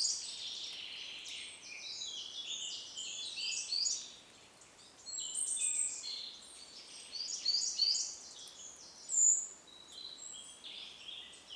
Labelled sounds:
Eurasian Treecreeper (Certhia familiaris)
- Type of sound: call